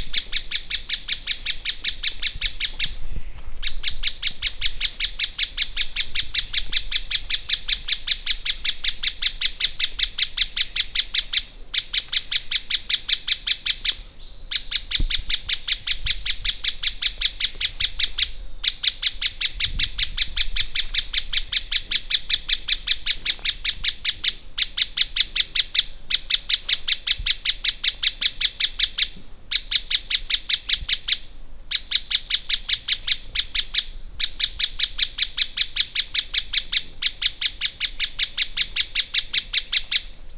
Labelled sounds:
Mouse-colored Tapaculo (Scytalopus speluncae)
- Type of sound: song